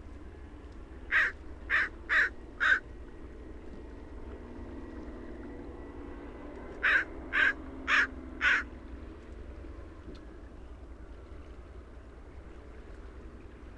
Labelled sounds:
American Crow (Corvus brachyrhynchos)
- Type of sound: call